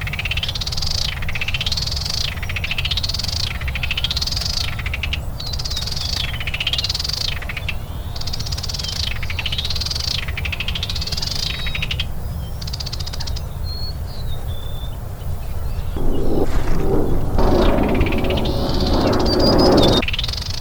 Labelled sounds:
Apolinar's Wren (Cistothorus apolinari)